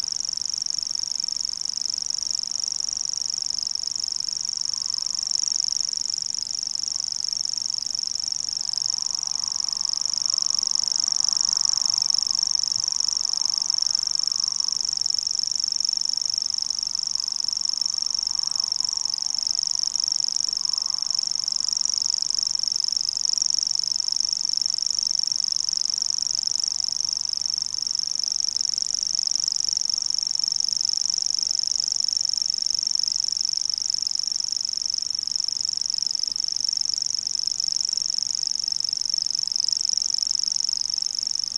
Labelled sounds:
Common Grasshopper Warbler (Locustella naevia)
- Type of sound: song